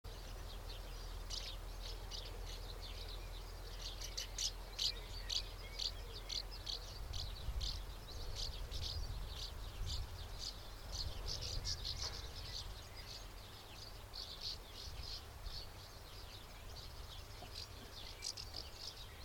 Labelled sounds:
Common House Martin (Delichon urbicum)
- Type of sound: call, flight call
- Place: río guadalmellato, córdoba, andalucía, Spain
- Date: 2017-04-06